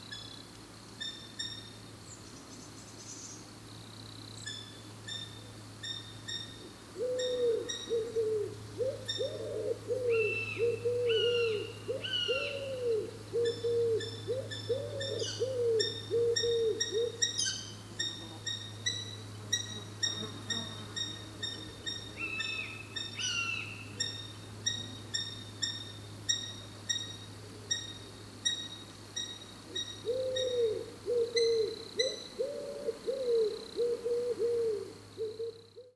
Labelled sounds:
Eurasian Hobby (Falco subbuteo)
- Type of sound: call